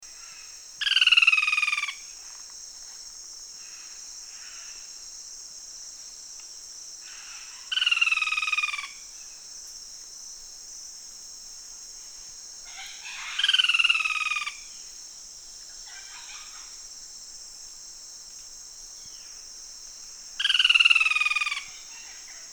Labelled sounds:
Chestnut-crowned Foliage-gleaner (Automolus rufipileatus)
- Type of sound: song
- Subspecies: consobrinus
- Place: Explorer's Inn, Tambopata, Peru
- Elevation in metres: 150
- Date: 2011-04-09 15:20